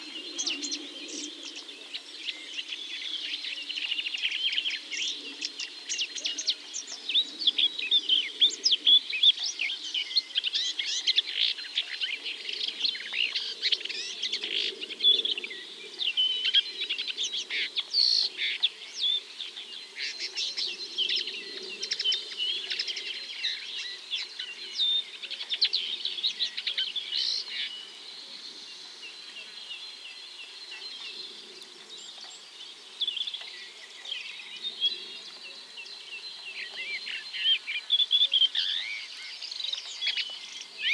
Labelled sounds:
Red-backed Shrike (Lanius collurio)
- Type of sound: alarm call, call, imitation, song
- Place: Forêt Domaniale des Trois Pignons (near Arbonne-la-Forêt), Seine-et-Marne, Île-de-France, France
- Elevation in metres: 70
- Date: 2019-05-19 07:00